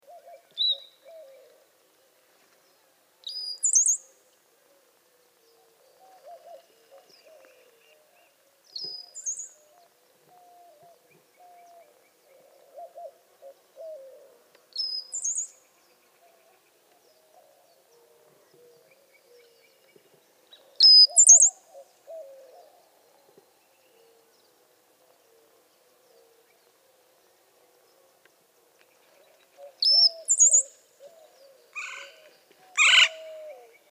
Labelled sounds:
Brown-headed Cowbird (Molothrus ater)
- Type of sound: call, song
- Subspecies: obscurus
- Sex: male
- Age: adult
- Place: Zona de Restauración Laguna Grande, Baja California, Mexico
- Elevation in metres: 10
- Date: 2021-05-15 06:48
- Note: perched male, last vocalization in flight